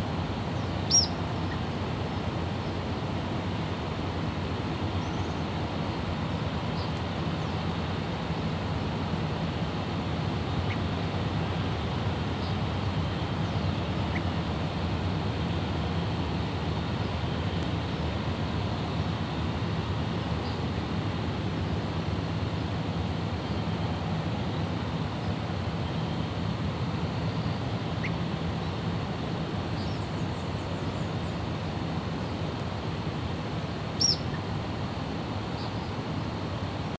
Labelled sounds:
Coopmans's Elaenia (Elaenia brachyptera)
- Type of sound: call